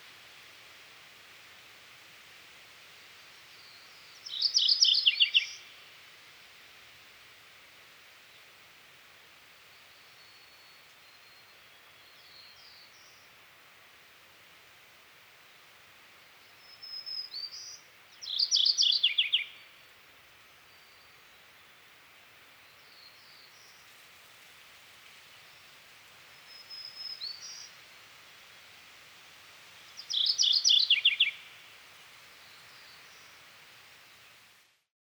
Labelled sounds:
Mourning Warbler (Geothlypis philadelphia)
- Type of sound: song